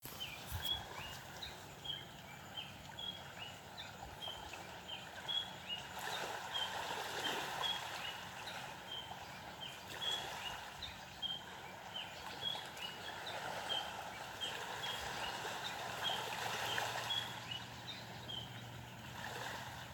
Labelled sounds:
Large-billed Gerygone (Gerygone magnirostris)
- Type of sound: song
- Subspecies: magnirostris
- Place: Nightcliff, Darwin Municipality, Northern Territory, Australia
- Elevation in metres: 10
- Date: 2021-10-11 06:05